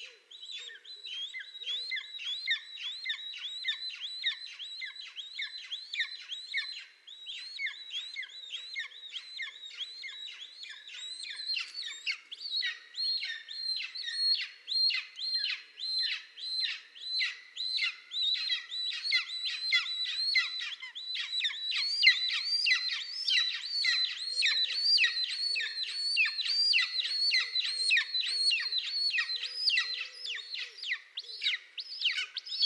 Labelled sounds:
Golden Eagle (Aquila chrysaetos)
- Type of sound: begging call